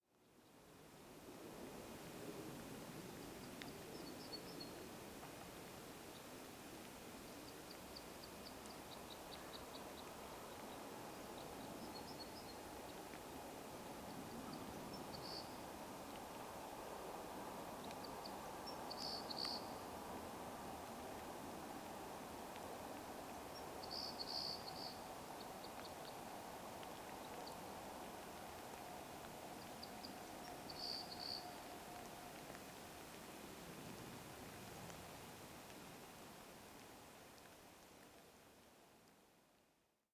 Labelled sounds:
Red Crossbill (Loxia curvirostra)
- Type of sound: song
- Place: Naturpark Stromberg-Heuchelberg, Baden-Württemberg, Germany
- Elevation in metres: 280
- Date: 2019-01-27 16:29
- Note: Type N8. At least 4 Crossbills in a patch of Fir forest, surrounded by mainly deciduous forest. Recorded for about 25 minutes. Most of the time they have been silent. Cut 6 of 6: Short song sequence of a perched Crossbill, faint in the beginning, getting a bit louder. I assume this is also type X, based on flight calls I heard before. High-pass filter1000 Hz 6 dB